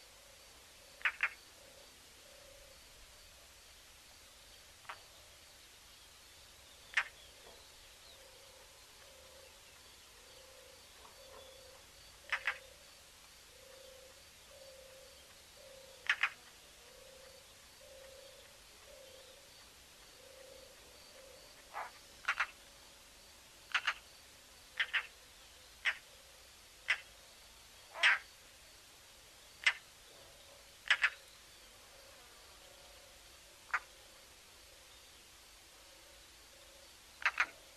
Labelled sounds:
European Roller (Coracias garrulus)